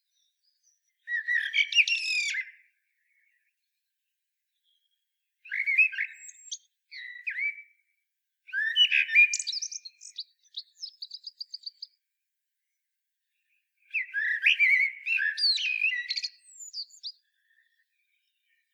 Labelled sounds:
Common Blackbird (Turdus merula)
- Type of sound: song